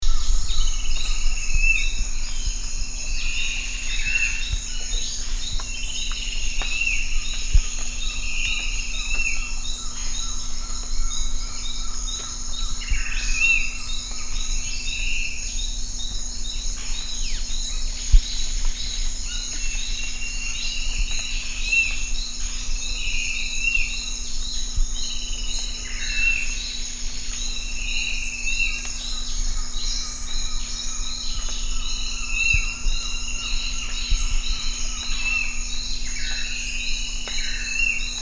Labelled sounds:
Spot-winged Antshrike (Pygiptila stellaris)
- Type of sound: song
- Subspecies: stellaris
- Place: Fazenda Santa Rita, Juruena, Mato Grosso, Brazil
- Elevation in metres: 260
- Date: 2012-01-21 08:00